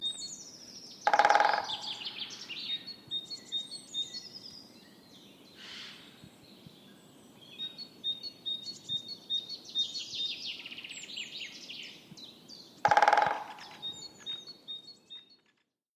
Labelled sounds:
Great Spotted Woodpecker (Dendrocopos major)
- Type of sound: drumming
- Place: Corcelles-Cormondrèche, Boudry, Canton of Neuchâtel, Switzerland
- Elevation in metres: 700
- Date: 2018-04-02 11:00